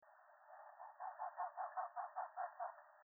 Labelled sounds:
Elegant Trogon (Trogon elegans)
- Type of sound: song
- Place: San Pedro Garza García, San Pedro Garza García, Nuevo León, Mexico
- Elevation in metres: 1300
- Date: 2021-06-16 07:04